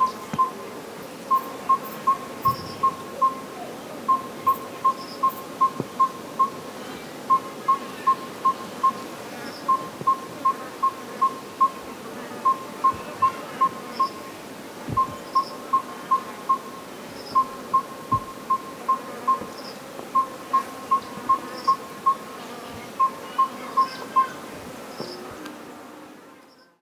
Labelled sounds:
Yellow-rumped Tinkerbird (Pogoniulus bilineatus)
- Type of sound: song